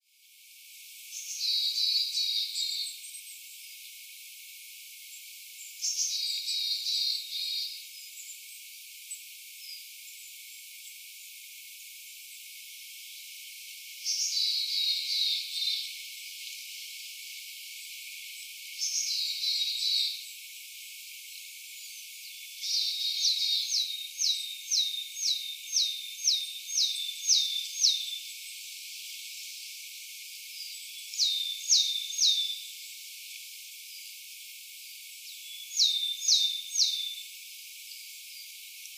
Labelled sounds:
Willow Tit (Poecile montanus)
- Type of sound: call, song
- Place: Riesewohld, Dithmarschen, Schleswig-Holstein, Germany
- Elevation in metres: 30
- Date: 2008-01-28 17:11
- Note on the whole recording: Im mixed forest. Sound was trapped. Strongly filtered, wind noise